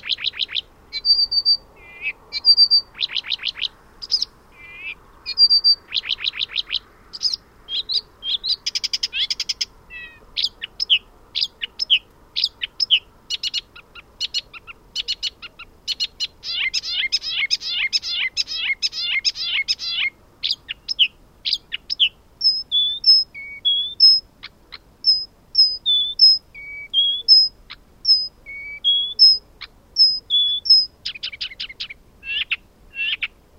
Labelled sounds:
Blyth's Reed Warbler (Acrocephalus dumetorum)
- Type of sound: song